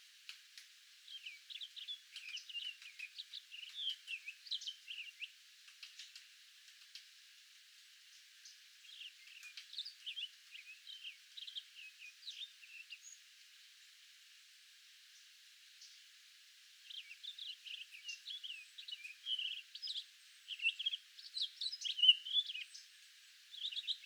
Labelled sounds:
Townsend's Solitaire (Myadestes townsendi)
- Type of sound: song